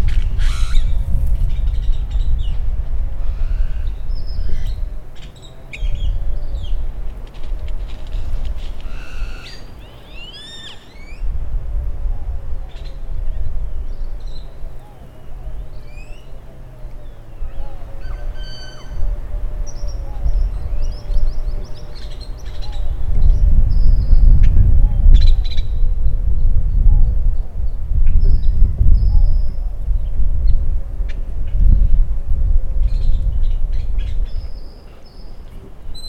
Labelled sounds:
Great-tailed Grackle (Quiscalus mexicanus)